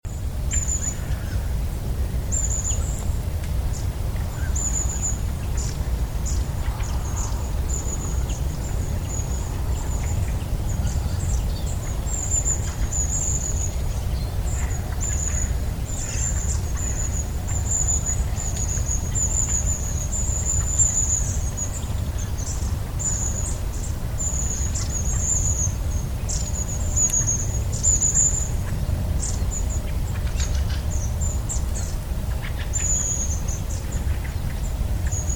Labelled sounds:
Long-tailed Tit (Aegithalos caudatus)
- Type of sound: call
- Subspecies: europaeus
- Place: Marais de l'Etournel, Pougny, Ain, France
- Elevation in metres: 340
- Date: 2012-11-24 11:30
- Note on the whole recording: Contact calls of feeding flock. Siskin singing towards end of recording